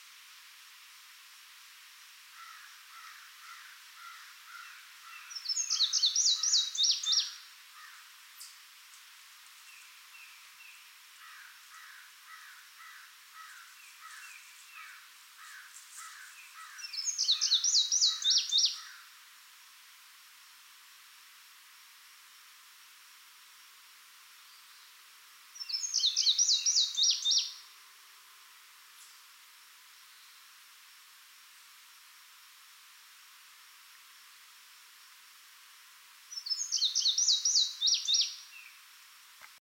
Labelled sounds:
Indigo Bunting (Passerina cyanea)
- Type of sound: song